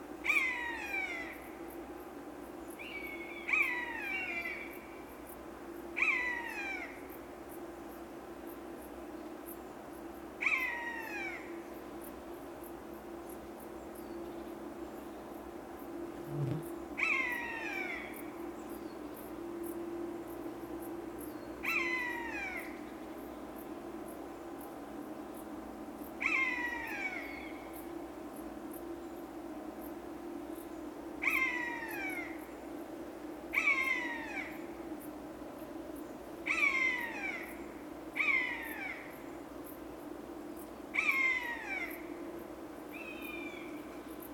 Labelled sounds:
Common Buzzard (Buteo buteo)